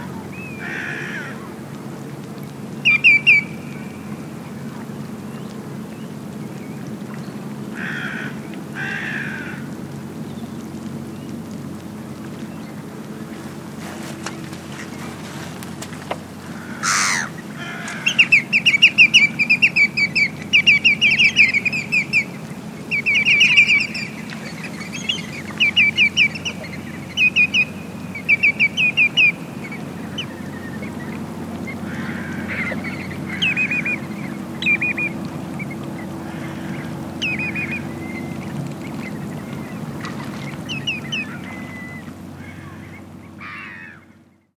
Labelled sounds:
Common Greenshank (Tringa nebularia)